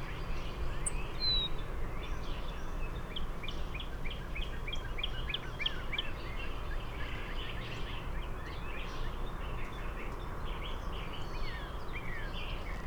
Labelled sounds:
White-crowned Sparrow (Zonotrichia leucophrys)
- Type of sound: song